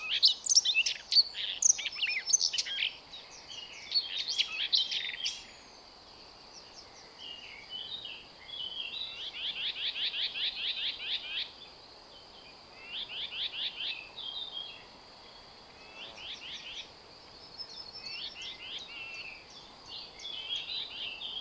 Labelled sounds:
Common Whitethroat (Curruca communis)